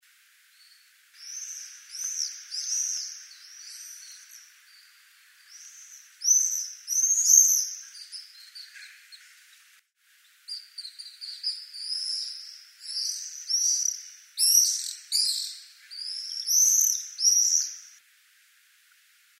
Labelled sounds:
Common Swift (Apus apus)
- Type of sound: Call
- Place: Zeeheldenkwartier, Den Haag, ZH, Netherlands
- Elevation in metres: 1
- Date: 2011-07-09 09:15
- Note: [52.082, 4.298]